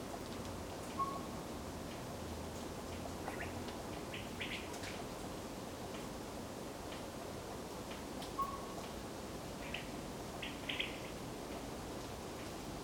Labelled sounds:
Common Quail (Coturnix coturnix)
- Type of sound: flight call, song
- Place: tuin Guus, Laplacestraat Amsterdam, Netherlands
- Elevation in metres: 0
- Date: 2019-06-20 01:06